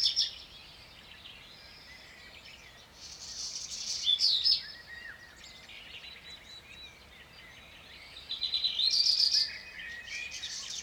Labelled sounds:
Black Redstart (Phoenicurus ochruros)